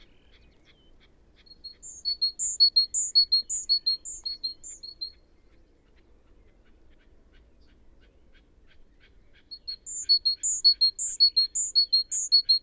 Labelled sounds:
Great Tit (Parus major)
- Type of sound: song
- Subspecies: newtoni
- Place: Ryedale District, (near Helperthorpe), North Yorkshire, England, United Kingdom
- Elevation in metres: 80
- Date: 2019-04-16 05:42
- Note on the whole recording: Great tit call ... song ... not filtered ... parabolic ... background noise ... call change 2:00